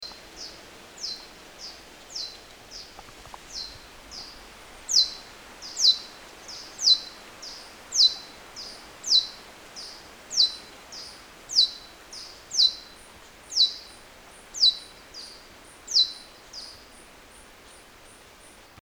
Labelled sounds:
Brown Prinia (Prinia polychroa)
- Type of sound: duetting
- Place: Andong Bor Community Forest, Oddar Meanchey Province, Cambodia
- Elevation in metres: 60
- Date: 2010-11-07 07:15